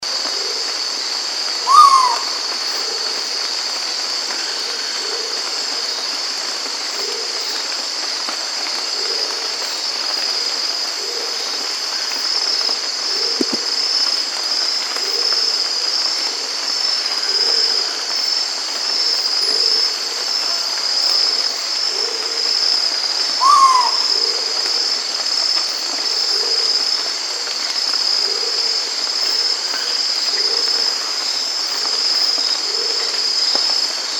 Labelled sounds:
Spectacled Owl (Pulsatrix perspicillata)
- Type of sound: begging call
- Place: Brownsberg, Suriname
- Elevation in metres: 460
- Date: 2011-03-16 22:00
- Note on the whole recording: Probably unsolicited (no response to vocal imitation) from a young, fledged (but still with some white down on head) bird about 20m up in subcanopy of tall terra firme forest. Apparently already weened by adults